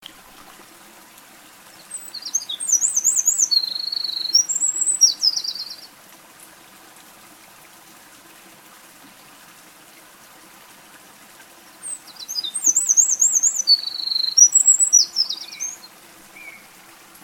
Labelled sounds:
Eurasian Wren (Troglodytes troglodytes)
- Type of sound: song
- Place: Karuizawa forest, Nagano Prefecture, Japan
- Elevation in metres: 950
- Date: 2013-06-02 10:30